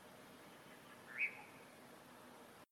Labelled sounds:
European Nightjar (Caprimulgus europaeus)
- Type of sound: NFC, Nocturnal flight call, flight call
- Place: Villelongue-de-la-Salanque, Pyrénées-Orientales, Occitanie, France
- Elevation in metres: 10
- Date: 2019-05-23 02:14